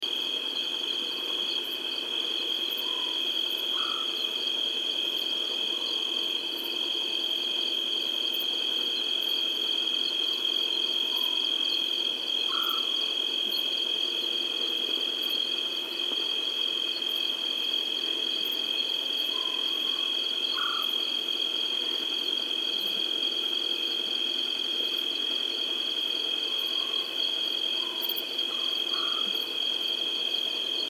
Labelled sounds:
Arabian Scops Owl (Otus pamelae)
- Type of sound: song
- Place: Ain Hamran, Oman
- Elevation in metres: 50
- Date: 2010-01-30 20:00
- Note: Far away, best I have -being an Otus and rather isolated and perhaps vocally distinct: prone to splitting?